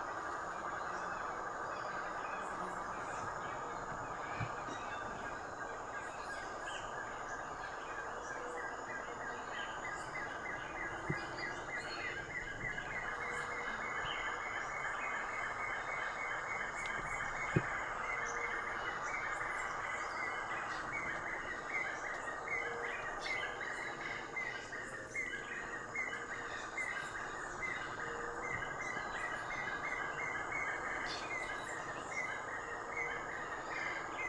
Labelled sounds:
Greater Ani (Crotophaga major)
- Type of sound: call